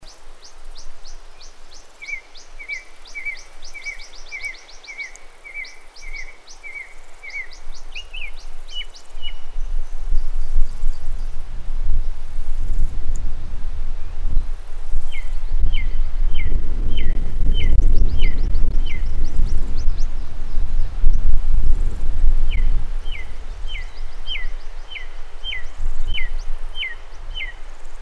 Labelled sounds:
Chestnut Thrush (Turdus rubrocanus)
- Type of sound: song
- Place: Luyashan NNR, Xinzhou, Shanxi, China
- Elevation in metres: 2200
- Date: 2022-06-16 13:00